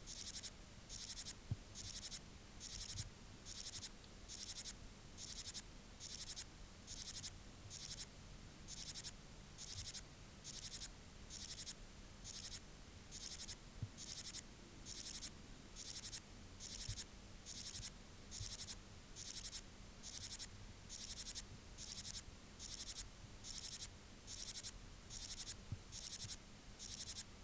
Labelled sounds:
Grey Bush-Cricket (Platycleis albopunctata)
- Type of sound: calling song